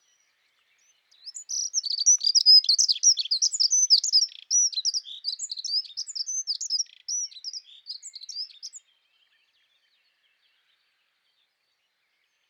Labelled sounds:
Dunnock (Prunella modularis)
- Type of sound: song
- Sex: male
- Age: adult
- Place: Arrondissement de Montbard (near Mussy-la-Fosse), Côte-d'Or, Bourgogne-Franche-Comté, France
- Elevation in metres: 260
- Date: 2023-06-18 06:30
- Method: in the hand